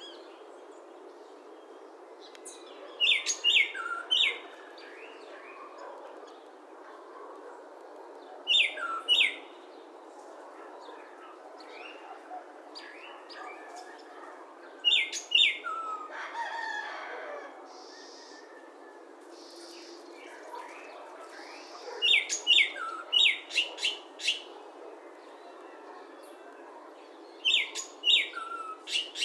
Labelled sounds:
Blue Mockingbird (Melanotis caerulescens)
- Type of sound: song